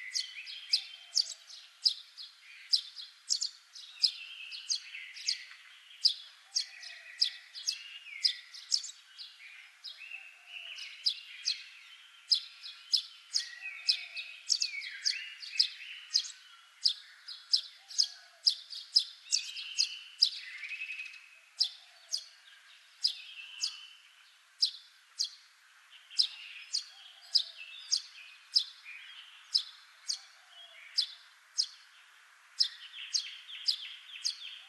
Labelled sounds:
Eurasian Tree Sparrow (Passer montanus)